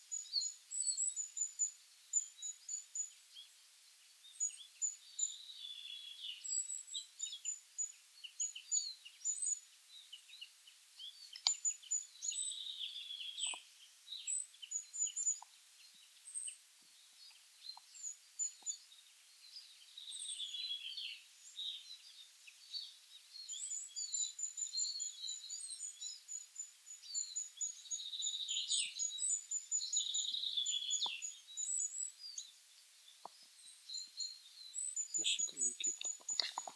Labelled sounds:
Goldcrest (Regulus regulus)
- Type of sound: song